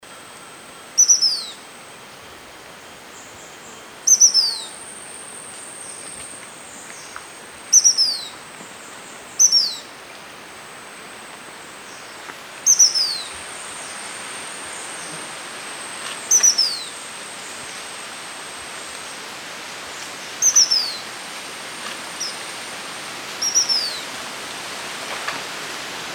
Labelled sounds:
Ruddy-tailed Flycatcher (Terenotriccus erythrurus)
- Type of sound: alarm call, song
- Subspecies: erythrurus
- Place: Estrada do Portão, Parque Nacional do Viruá, Caracaraí, Roraima, Brazil
- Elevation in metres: 90
- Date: 2012-11-07 12:00
- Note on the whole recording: Indivíduo estava nas proximidades do ninho ativo (menos de 10 metros), na beira da estrada, vocalizando e se movimentando ativamente